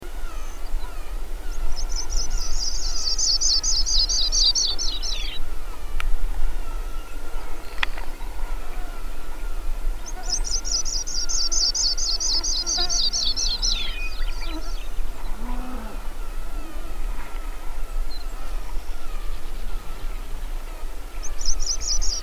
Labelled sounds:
Sprague's Pipit (Anthus spragueii)
- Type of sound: song
- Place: Chaplin Lake, SK, Canada
- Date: 2013-05-26 13:57